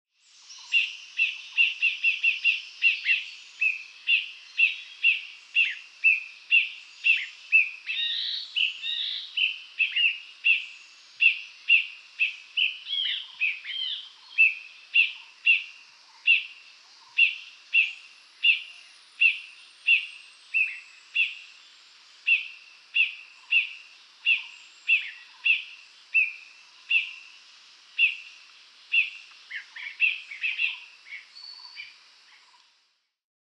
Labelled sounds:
Cinereous Bulbul (Hemixos cinereus)
- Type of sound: call
- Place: Base of Old road to Fraser's Hill. The Gap, Pahang, Malaysia
- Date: 2014-05-27 10:00